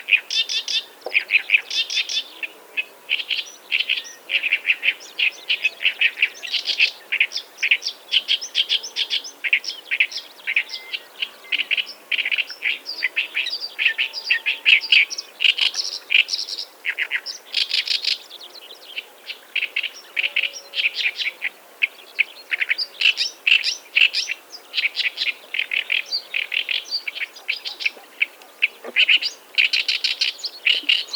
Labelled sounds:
Oriental Reed Warbler (Acrocephalus orientalis)
- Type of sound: song